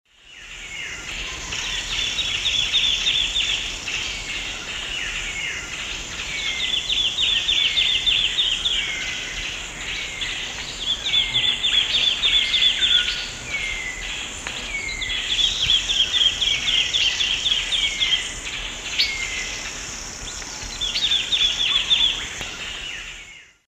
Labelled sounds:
Lemon-chested Greenlet (Hylophilus thoracicus)
- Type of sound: song
- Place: Orellana: 'Maxus' road km 37 (27 km SSE Pompeya), Ecuador
- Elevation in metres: 275